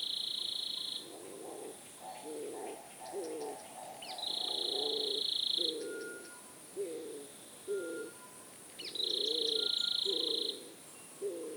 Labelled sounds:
Chestnut-throated Apalis (Apalis porphyrolaema)
- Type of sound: song